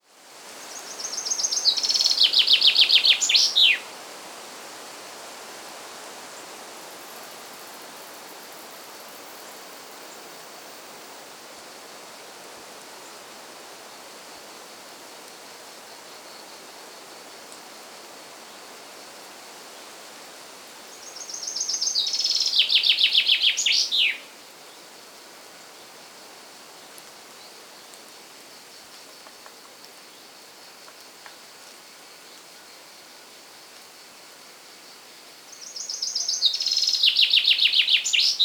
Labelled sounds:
Common Chaffinch (Fringilla coelebs)
- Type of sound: song
- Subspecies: coelebs
- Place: Marnaves, Tarn, Occitanie, France
- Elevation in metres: 380
- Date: 2017-07-23 15:25